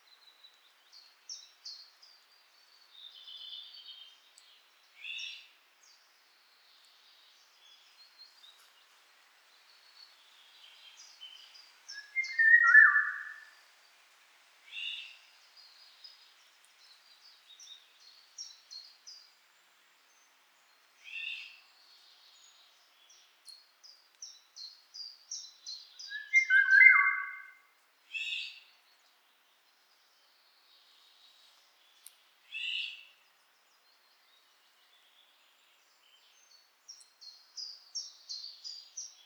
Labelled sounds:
Eurasian Golden Oriole (Oriolus oriolus)